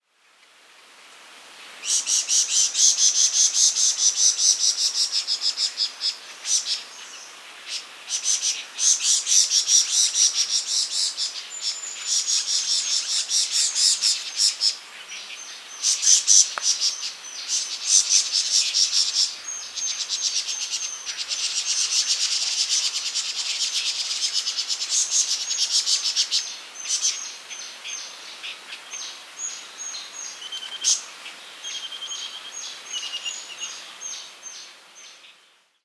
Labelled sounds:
Yunnan Fulvetta (Alcippe fratercula)
- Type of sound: call
- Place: Doi Pha Hom Pok National Park (Doi Lang East), Thailand
- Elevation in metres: 1800
- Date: 2019-02-18 17:45